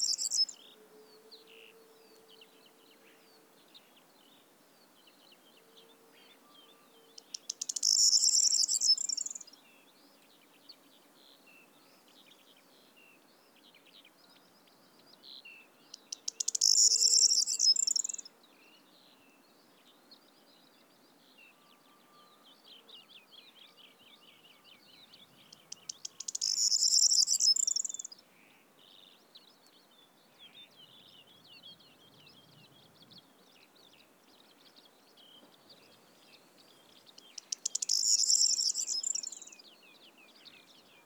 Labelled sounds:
Corn Bunting (Emberiza calandra)
- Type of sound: song